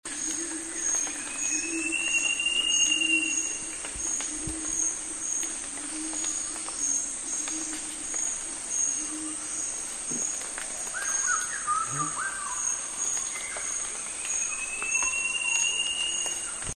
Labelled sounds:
Hooded Monarch (Symposiachrus manadensis)
- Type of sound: song
- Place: Ekame Lodge, Elevala River, not far from Kiunga, Western Province, Papua New Guinea
- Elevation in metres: 50